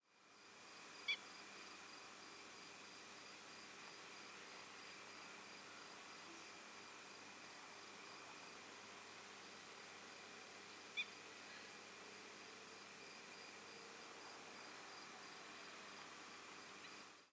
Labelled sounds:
Black-winged Stilt (Himantopus himantopus)
- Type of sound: nocturnal flight call
- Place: El Baix Camp (near Riudecols), Tarragona, Catalunya, Spain
- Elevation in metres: 320
- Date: 2021-07-14 23:30